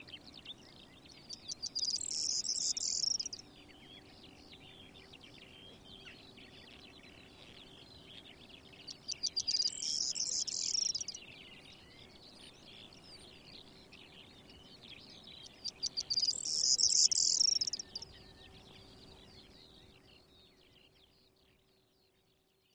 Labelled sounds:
Corn Bunting (Emberiza calandra)
- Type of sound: song
- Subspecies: calandra
- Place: Réserve Naturelle des Coussouls de Crau, Saint Martin de Crau, Provence, France
- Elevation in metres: 20
- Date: 2021-04-20 09:00